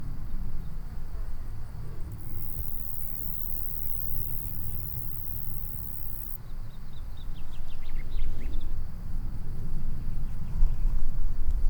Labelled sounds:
Roesel’s Bush-cricket (Roeseliana roeselii)
- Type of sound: calling song
- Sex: male
- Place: Arrondissement de Vichy (near Le Breuil), Allier, Auvergne-Rhône-Alpes, France
- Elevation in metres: 360
- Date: 2023-07-14 18:00